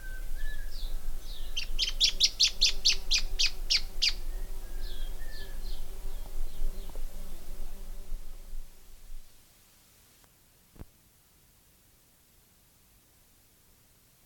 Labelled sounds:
White-throated Tyrannulet (Mecocerculus leucophrys)